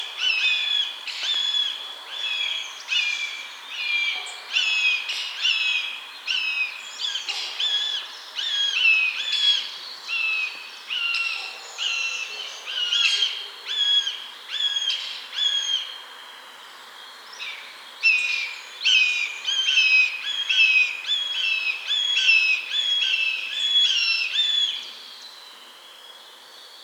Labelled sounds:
Common Buzzard (Buteo buteo)
- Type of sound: flight call
- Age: juvenile
- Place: Moisson, Yvelines, Île-de-France, France
- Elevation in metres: 30
- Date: 2019-07-13 07:00